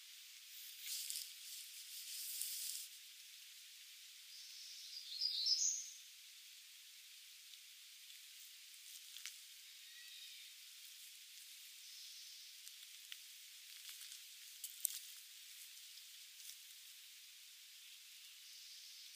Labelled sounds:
Black-throated Grey Warbler (Setophaga nigrescens)
- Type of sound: song
- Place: Coquitlam, Greater Vancouver, British Columbia, Canada
- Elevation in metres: 40
- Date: 2013-05-13 18:49